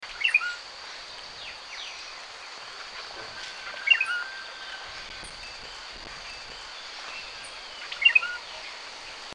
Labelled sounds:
White-bellied Wren (Uropsila leucogastra)
- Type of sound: song
- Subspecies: leucogastra
- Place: Reserva de la Biosfera Selva el Ocote, Chiapas, Mexico
- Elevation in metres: 950
- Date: 2015-03-22 07:04